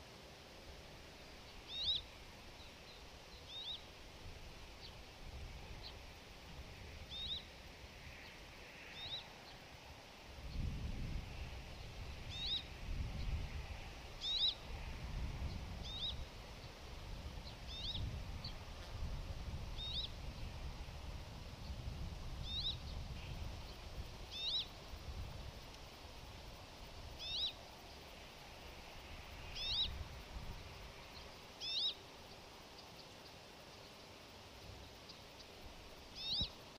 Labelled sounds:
Rock Sparrow (Petronia petronia)
- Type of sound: song